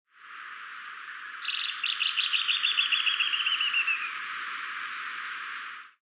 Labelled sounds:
Narrow-billed Woodcreeper (Lepidocolaptes angustirostris)